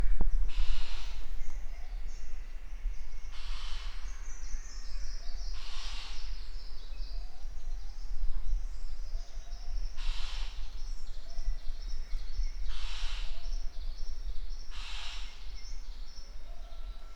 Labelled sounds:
Satin Bowerbird (Ptilonorhynchus violaceus)
- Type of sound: call
- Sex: male
- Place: Bunya Mountains, South Burnett Regional, Queensland, Australia
- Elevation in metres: 980
- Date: 2018-10-22 13:31
- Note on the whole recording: Male Satin Bowerbird in the trees of a subtropical rainforest